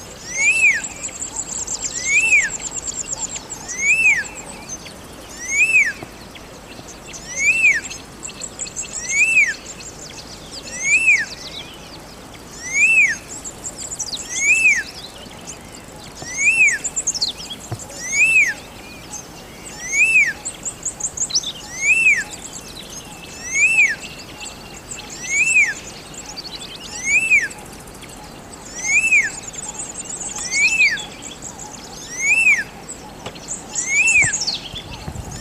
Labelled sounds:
Friedmann's Lark (Mirafra pulpa)
- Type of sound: song